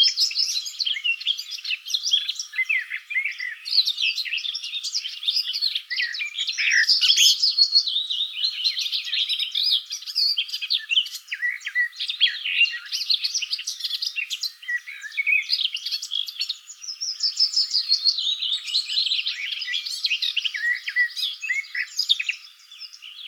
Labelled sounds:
Garden Warbler (Sylvia borin)
- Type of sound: song